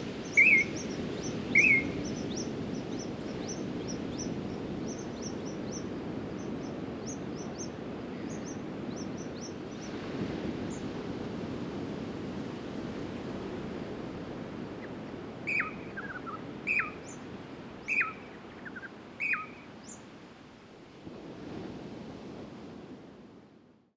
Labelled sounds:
Singing Honeyeater (Gavicalis virescens)
- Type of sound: call